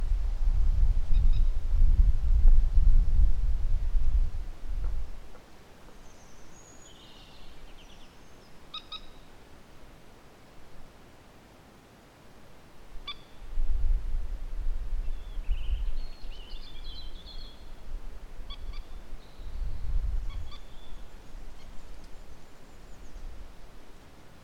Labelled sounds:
Common Moorhen (Gallinula chloropus)
- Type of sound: call, nocturnal flight call
- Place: Great Britain (near Wallington), Greater London, England, United Kingdom
- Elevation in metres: 80
- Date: 2020-05-16 03:42